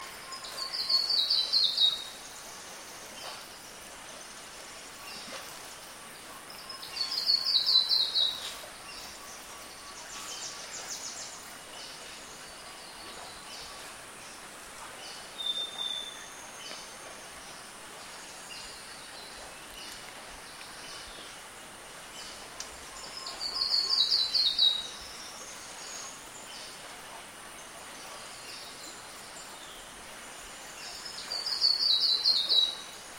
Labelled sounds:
Green Crombec (Sylvietta virens)
- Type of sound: song
- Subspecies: flaviventris
- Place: Parc National du Banco, Ivory Coast
- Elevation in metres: 30
- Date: 2016-11-19 11:00